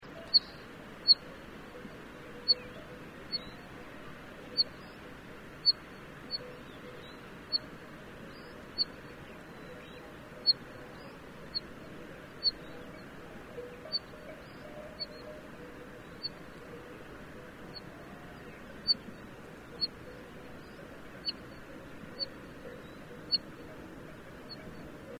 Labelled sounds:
Northern Wheatear (Oenanthe oenanthe)
- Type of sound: alarm call, call
- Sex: male
- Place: Bagà, el Berguedà, Catalunya, Spain
- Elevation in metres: 800
- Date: 2021-06-19 08:00